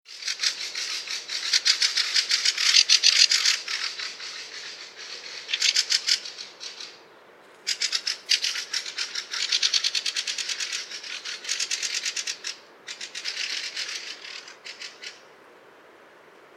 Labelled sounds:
Fieldfare (Turdus pilaris)
- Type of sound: alarm call, call
- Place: Lierne, Trøndelag, Norway
- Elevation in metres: 340
- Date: 2020-06-08 21:50